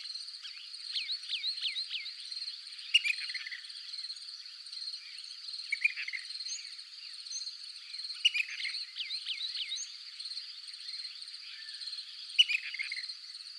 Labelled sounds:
Ash-throated Flycatcher (Myiarchus cinerascens)
- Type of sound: dawn song